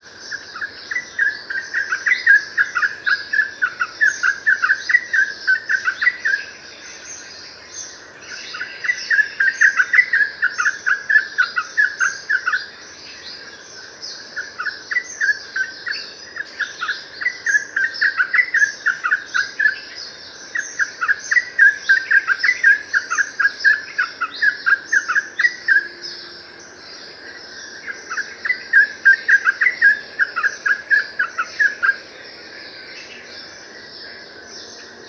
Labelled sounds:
Yellow-vented Bulbul (Pycnonotus goiavier)
- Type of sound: song
- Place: Selingan "turtle" Island, Sabah Borneo, Malaysia
- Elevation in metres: 0
- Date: 2014-01-03 05:59